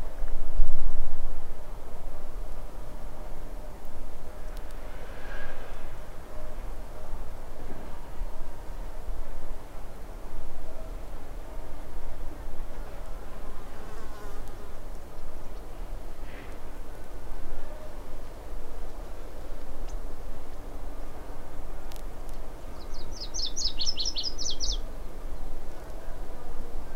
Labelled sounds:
Virginia's Warbler (Leiothlypis virginiae)
- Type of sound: song